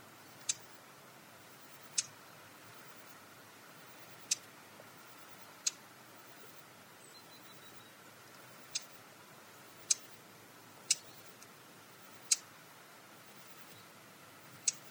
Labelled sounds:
Lesser Whitethroat (Curruca curruca)
- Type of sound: call